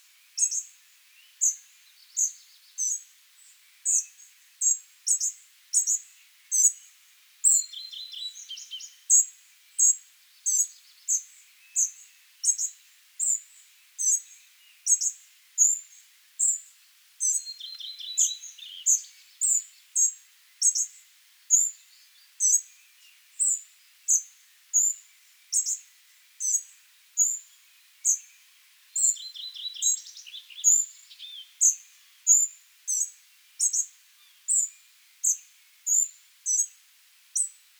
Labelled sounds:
Spotted Flycatcher (Muscicapa striata)
- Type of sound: song